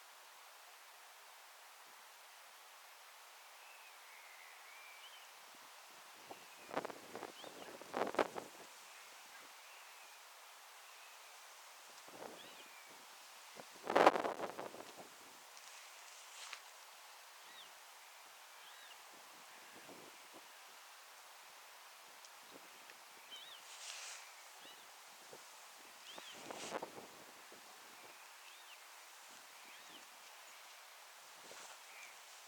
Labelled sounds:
Western Marsh Harrier (Circus aeruginosus)